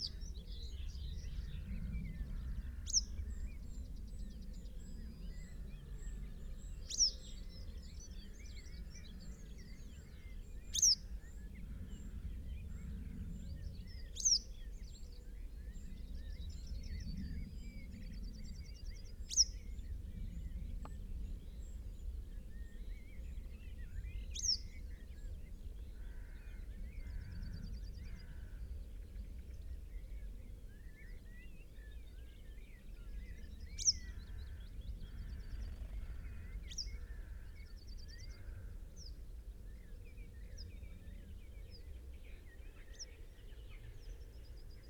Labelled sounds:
Western Yellow Wagtail (Motacilla flava)
- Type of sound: call, flight call
- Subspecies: flavissima
- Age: adult
- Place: Ryedale District, (near Helperthorpe), North Yorkshire, England, United Kingdom
- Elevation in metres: 80
- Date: 2019-06-07 06:39